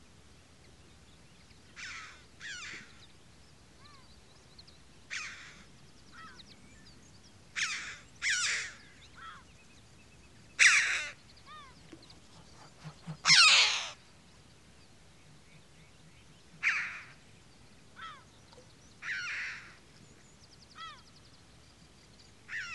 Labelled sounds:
Red-billed Chough (Pyrrhocorax pyrrhocorax)
- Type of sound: call